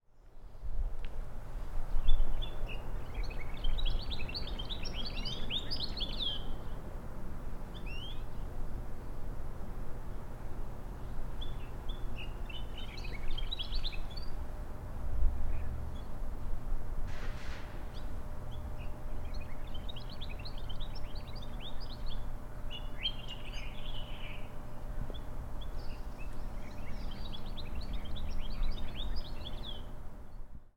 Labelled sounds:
Yemen Linnet (Linaria yemenensis)
- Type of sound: song
- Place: Abha Dam, Saudi Arabia
- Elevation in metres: 2300
- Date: 2022-03-27 08:00